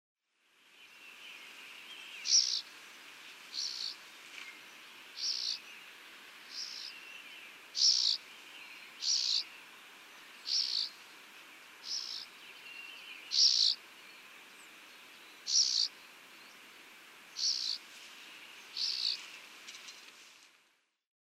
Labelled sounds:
Pink-rumped Rosefinch (Carpodacus waltoni)